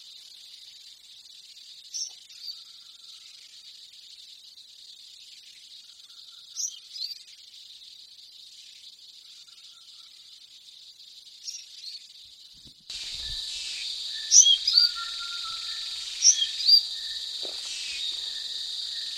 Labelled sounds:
Red-throated Sunbird (Anthreptes rhodolaemus)
- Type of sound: call
- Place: Borneo Rainforest Lodge, Danum Valley, Sabah, Borneo, Malaysia
- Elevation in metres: 170
- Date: 2015-04-15 17:00